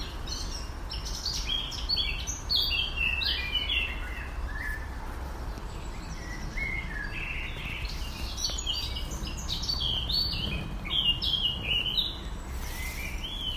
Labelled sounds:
Eurasian Blackcap (Sylvia atricapilla)
- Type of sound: song